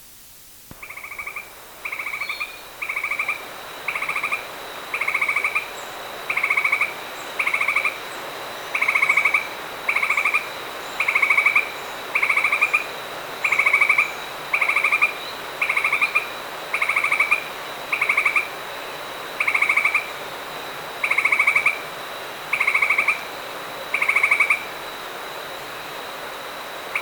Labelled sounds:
White-crowned Tapaculo (Scytalopus atratus)
- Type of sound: song
- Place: Bremen-Cuchillas, Vereda Cruces, Filandia, Quindío, Colombia
- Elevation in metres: 1890
- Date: 2008-02-07 06:35
- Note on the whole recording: ID accurancy: 95%. Habitat: Open understory of low montane forest. Code: OHM023B_0335 Scytalopus atratus . Equipment: Marantz PMD 222 with Sennheiser ME 66, TDK 60 SA-II